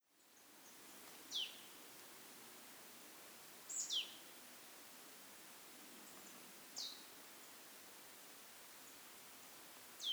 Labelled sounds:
Marsh Tit (Poecile palustris)
- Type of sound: call
- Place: Kanaküla, Saarde Parish, Pärnu maakond, Estonia
- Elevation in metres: 40
- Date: 2020-03-22 17:30